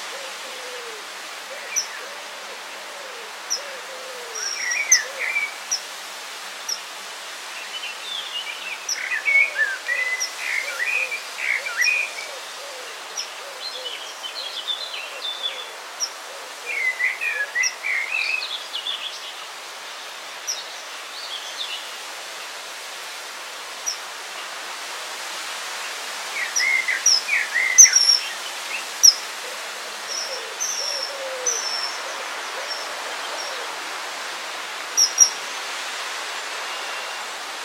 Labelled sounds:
Common Kingfisher (Alcedo atthis)
- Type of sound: call